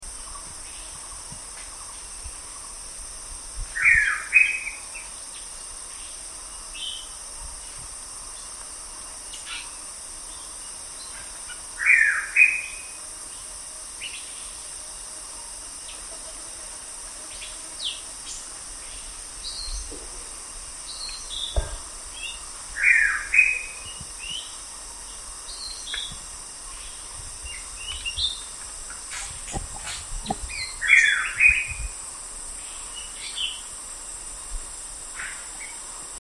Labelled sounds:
Blue Pitta (Hydrornis cyaneus)
- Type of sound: song
- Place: Phanoenthung km 26, Kaengkrachan NP, Thailand
- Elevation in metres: 900
- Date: 2018-03-16 15:00